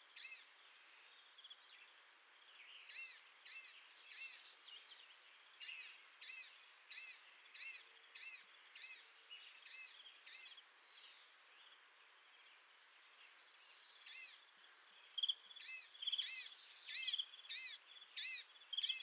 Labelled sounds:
Blue-grey Gnatcatcher (Polioptila caerulea)